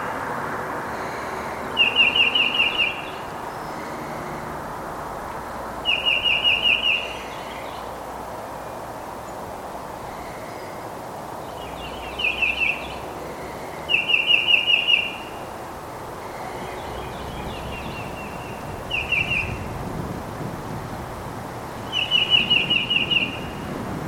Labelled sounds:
Tufted Titmouse (Baeolophus bicolor)
- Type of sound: duet, song
- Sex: female, male
- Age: adult
- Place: Harrison Township (near Harrison), Hamilton County, Ohio, United States
- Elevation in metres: 240
- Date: 2023-04-18 11:44
- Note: Pair closely associating and singing back and forth. Female collecting nesting material. Pair then flew across access road